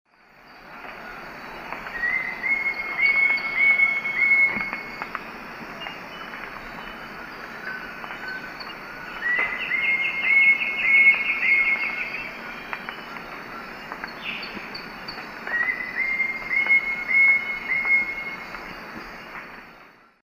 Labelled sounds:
Ringed Woodpecker (Celeus torquatus)
- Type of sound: call
- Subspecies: occidentalis
- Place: Orellana: Zancudococha (Laguna Iripari), Ecuador
- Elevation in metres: 200